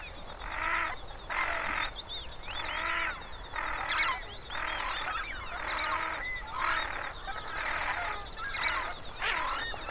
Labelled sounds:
Rosy-billed Pochard (Netta peposaca)
- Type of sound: call
- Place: Taim area, Rio Grande do Sul, Brazil
- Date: 2005-08-07 12:00
- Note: ID certainty 100%. (Archiv. tape 381 side B track 35 seq. A)